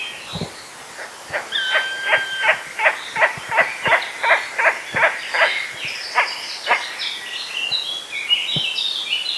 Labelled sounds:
Great Crested Grebe (Podiceps cristatus)
- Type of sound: song
- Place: Zommange, Moselle, Grand Est, France
- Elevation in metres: 220
- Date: 2017-06-04 18:00